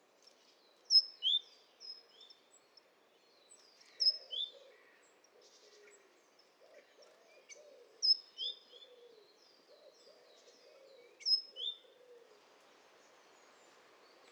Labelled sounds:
Great Tit (Parus major)
- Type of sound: "ti-buit"
- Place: Ville-d'Avray, Hauts-de-Seine, Île-de-France, France
- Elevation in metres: 130
- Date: 2020-03-21 06:30